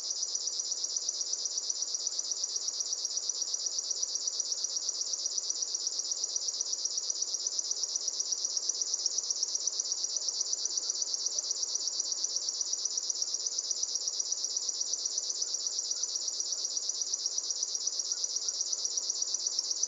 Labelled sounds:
River Warbler (Locustella fluviatilis)
- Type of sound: song